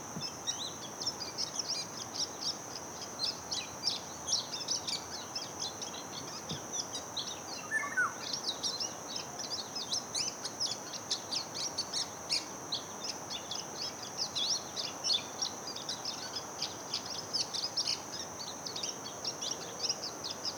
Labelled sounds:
Eurasian Golden Oriole (Oriolus oriolus)